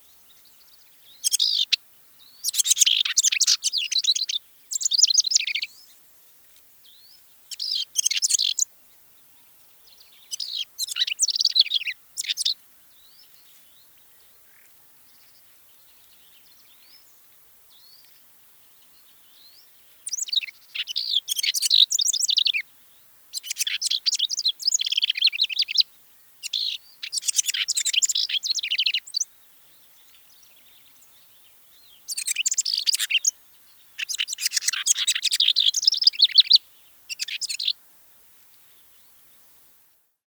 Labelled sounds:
House Wren (Troglodytes aedon)
- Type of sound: song